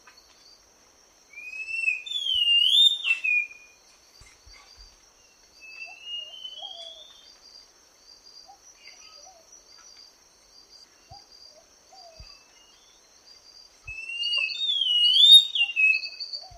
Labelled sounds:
Foothill Schiffornis (Schiffornis aenea)
- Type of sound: song
- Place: Miazi, Zamora-Chinchipe, Ecuador
- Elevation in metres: 1000
- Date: 2014-03-16 15:30
- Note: Noise reduction applied and song interval shortened